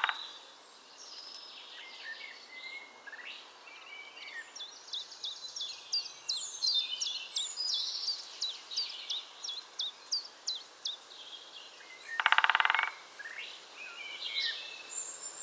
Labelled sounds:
Great Spotted Woodpecker (Dendrocopos major)
- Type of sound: drumming